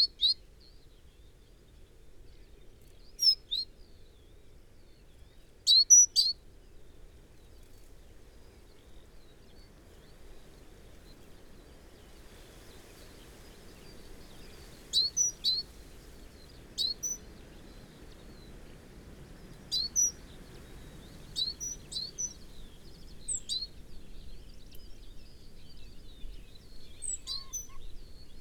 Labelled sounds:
Great Tit (Parus major)
- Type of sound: song